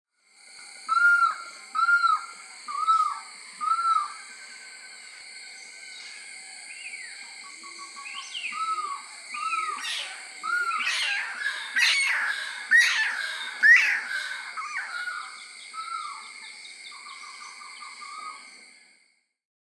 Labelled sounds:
Pale-vented Bush-hen (Amaurornis moluccana)
- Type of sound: song
- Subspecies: ruficrissa
- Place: Julatten, Mareeba Shire, Queensland, Australia
- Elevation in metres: 460
- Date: 2020-01-15 18:30